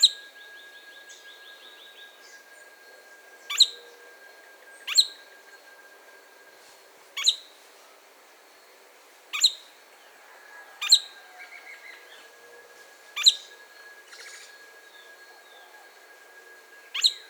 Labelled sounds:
Streaked Flycatcher (Myiodynastes maculatus)
- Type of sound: call